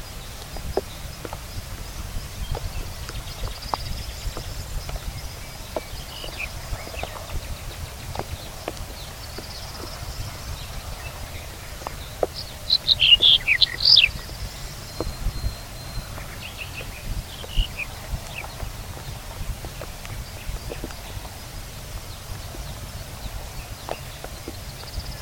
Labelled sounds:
Black-headed Bunting (Emberiza melanocephala)
- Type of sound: song